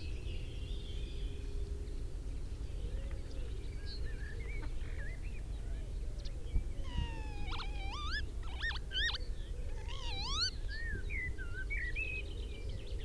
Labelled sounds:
Northern Lapwing (Vanellus vanellus)